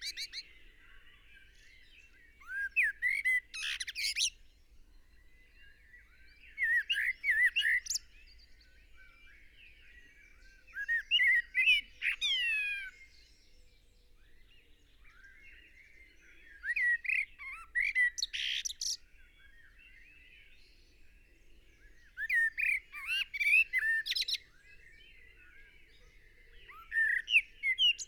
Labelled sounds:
Common Blackbird (Turdus merula)
- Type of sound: song